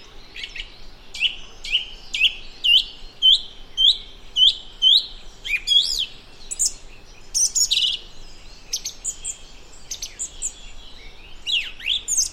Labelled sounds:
Song Thrush (Turdus philomelos)
- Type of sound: song